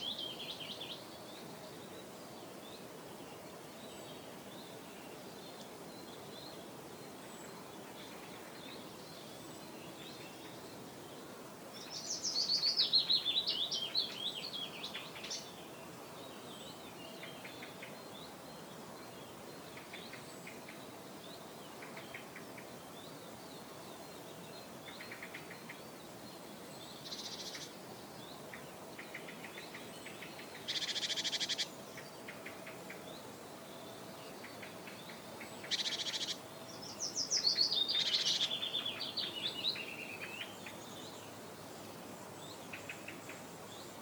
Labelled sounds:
Willow Warbler (Phylloscopus trochilus)
- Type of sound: song